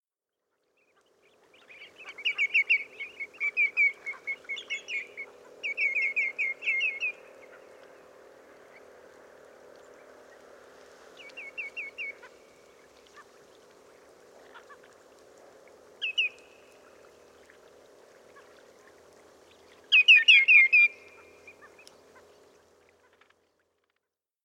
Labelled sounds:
Common Greenshank (Tringa nebularia)
- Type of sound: call, flight call
- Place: El Baix Ebre (near L'Ampolla), Tarragona, Catalunya, Spain
- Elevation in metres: 0
- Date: 2020-01-11 09:00